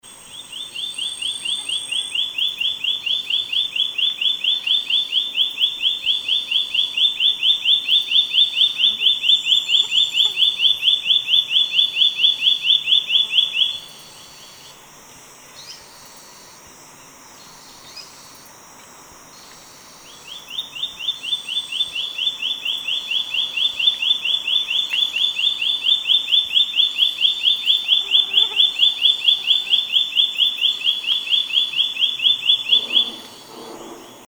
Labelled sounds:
Grey-chested Greenlet (Hylophilus semicinereus)
- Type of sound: canto
- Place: Trilha do Rio Parauapebas - Carajás, Parauapebas-PA, Pará, Brazil
- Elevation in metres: 165
- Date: 2017-04-02 17:00